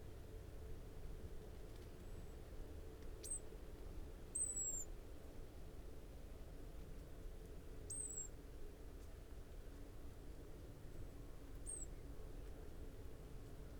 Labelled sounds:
Eurasian Blue Tit (Cyanistes caeruleus)
- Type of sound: call